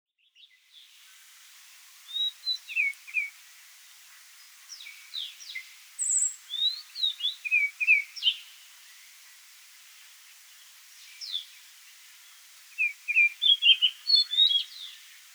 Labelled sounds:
Black-breasted Thrush (Turdus dissimilis)
- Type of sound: call, song
- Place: Heilongtan Park, Lijiang, Yunnan, China
- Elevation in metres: 2400
- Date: 2021-07-09 10:00